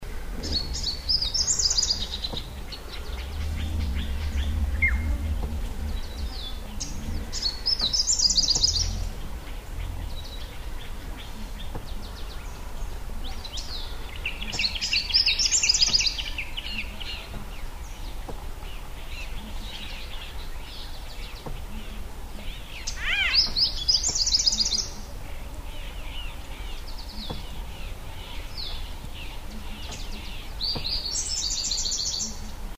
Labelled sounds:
White-bellied Sunbird (Cinnyris talatala)
- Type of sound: call
- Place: South Luangwa National Park Kapamba, Zambia
- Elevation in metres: 510
- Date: 2007-07-17 06:45